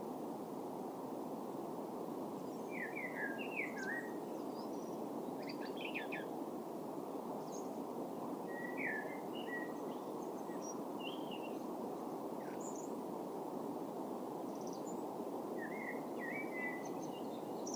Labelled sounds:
Common Blackbird (Turdus merula)
- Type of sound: song